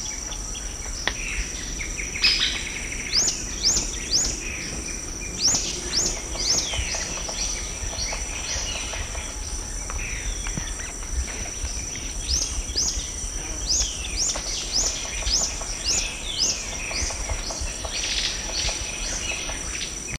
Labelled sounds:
Rufous-tailed Stipplethroat (Epinecrophylla erythrura)
- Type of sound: song